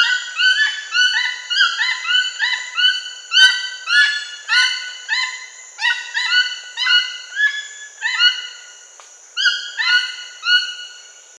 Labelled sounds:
White-throated Toucan (Ramphastos tucanus)
- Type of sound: song